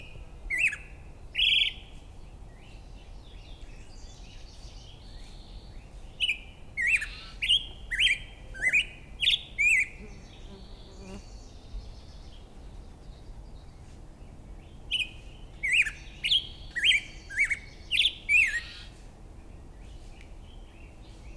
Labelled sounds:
Black-headed Grosbeak (Pheucticus melanocephalus)
- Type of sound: song
- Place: Bobelaine Sanctuary, Sutter County, California, United States
- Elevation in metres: 10
- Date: 2017-05-07 08:00